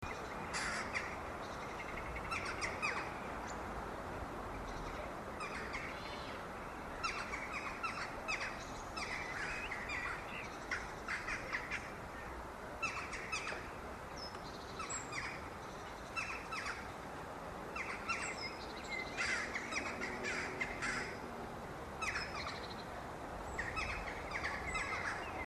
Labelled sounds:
Western Jackdaw (Coloeus monedula)
- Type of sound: call
- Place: Genneper Parken, Eindhoven, Noord-Brabant, Netherlands
- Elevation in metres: 20
- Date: 2018-06-14 16:24